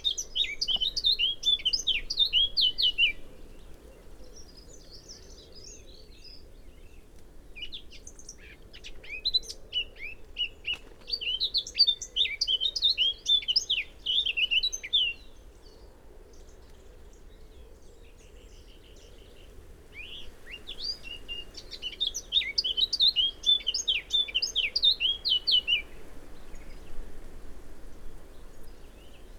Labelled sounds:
Eurasian Blackcap (Sylvia atricapilla)
- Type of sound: song